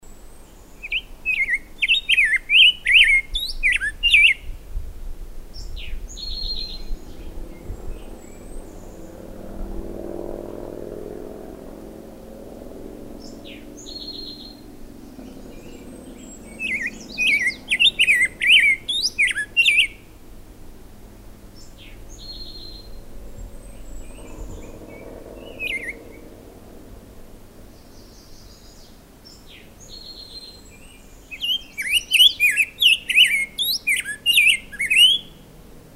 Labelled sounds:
Rose-breasted Grosbeak (Pheucticus ludovicianus)
- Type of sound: song
- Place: Cherohala Skyway, Huckleberry Knob, Nantahala National Forest, North Carolina, United States
- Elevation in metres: 1650
- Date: 2011-05-29
- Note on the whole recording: Sitting above me on a dead snag counter singing to another bird about 300m away, even up here you can still here the motorcycles